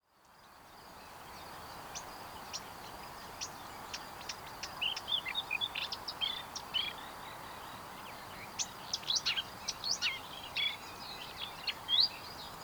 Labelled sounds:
Marsh Warbler (Acrocephalus palustris)
- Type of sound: song
- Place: Gemeinde Koblach (near Koblach), Feldkirch, Vorarlberg, Austria
- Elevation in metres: 420
- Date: 2021-06-12 08:50